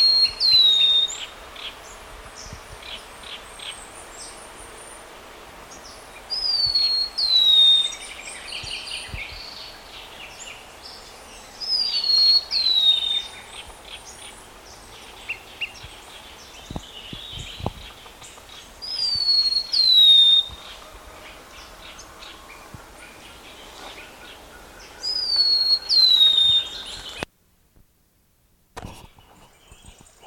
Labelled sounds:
Buff-breasted Mountain Tanager (Dubusia taeniata)